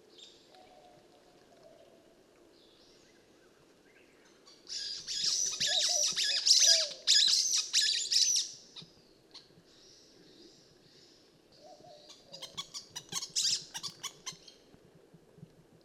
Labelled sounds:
Sulphur-bellied Flycatcher (Myiodynastes luteiventris)
- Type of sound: call